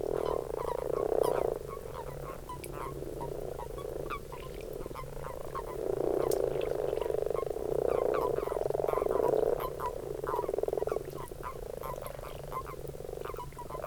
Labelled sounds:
Common Frog (Rana temporaria)
- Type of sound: advertisement call
- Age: adult
- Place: Ryedale District (near Helperthorpe), North Yorkshire, England, United Kingdom
- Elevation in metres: 80
- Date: 2023-03-19 20:30
- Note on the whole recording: Common frog and common toad calls ... from an unattended time edited extended recording ... background noise ... frogs and toads spawning in local garden pond